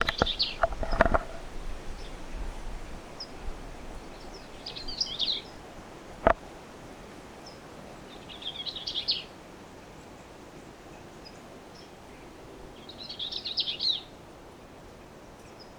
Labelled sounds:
Bell's Vireo (Vireo bellii)
- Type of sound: song
- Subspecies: pusillus
- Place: Big Morongo Canyon Preserve, Morongo Valley, San Bernardino County, CA, United States
- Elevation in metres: 766
- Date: 2011-06-25 13:10